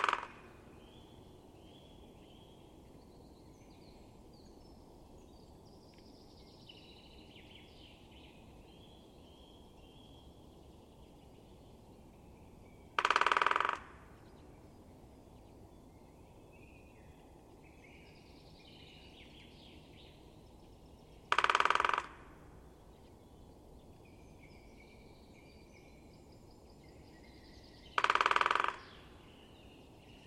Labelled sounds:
Great Spotted Woodpecker (Dendrocopos major)
- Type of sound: drumming